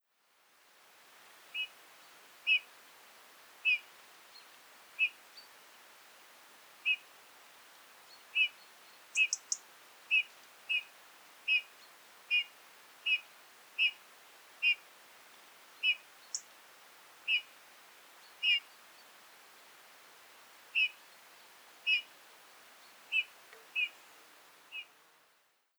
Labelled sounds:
Eurasian Bullfinch (Pyrrhula pyrrhula)
- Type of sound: call
- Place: Sääre, Saaremaa Parish, Saare County, Estonia
- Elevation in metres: 0
- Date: 2021-10-13 09:30
- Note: Various calls from a migrating bird. HPF NR